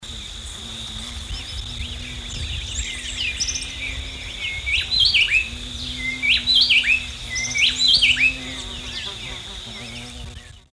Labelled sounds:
Speckle-breasted Wren (Pheugopedius sclateri)
- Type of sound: song
- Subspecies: sclateri
- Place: Zamora-Chinchipe: SE Zumba: turnoff to Chito on La Chonta - El Chorro road, Ecuador
- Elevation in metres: 1150
- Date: 2003-02-08